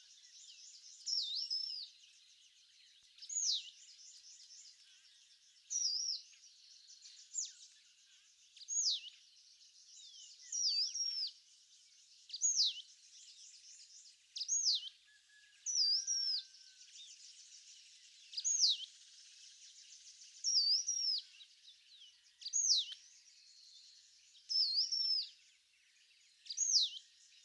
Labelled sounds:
Greenish Elaenia (Myiopagis viridicata)
- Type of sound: dawn song
- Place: San Pablo Etla, San Pablo Etla, Oaxaca, Mexico
- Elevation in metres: 1700
- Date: 2021-05-25 06:30